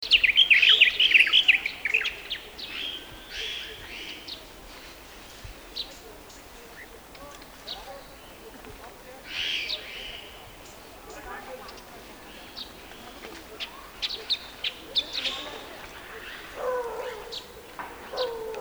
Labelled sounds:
Bronzed Drongo (Dicrurus aeneus)
- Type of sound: song
- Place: Sat Tal, Naini Tal area, Uttarakhand, India
- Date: 2011-01-29